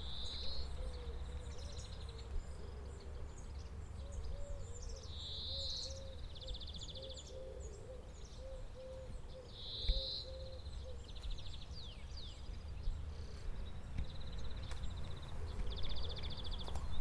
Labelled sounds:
European Greenfinch (Chloris chloris)
- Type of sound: song